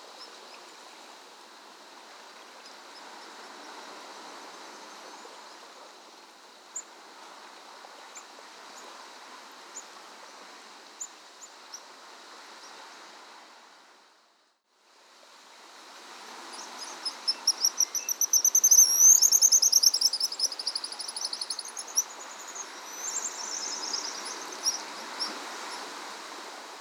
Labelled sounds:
Pigeon Guillemot (Cepphus columba)